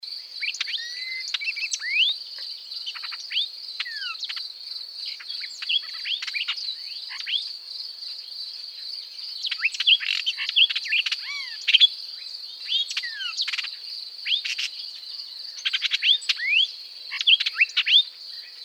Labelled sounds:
Hooded Oriole (Icterus cucullatus)
- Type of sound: dawn song
- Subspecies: nelsoni
- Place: Portal, Arizona, United States
- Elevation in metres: 1400
- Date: 2014-07-06 04:42
- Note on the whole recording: appropriation, incl. ? American Kestrel; Individual No 1 on this date, 2nd recording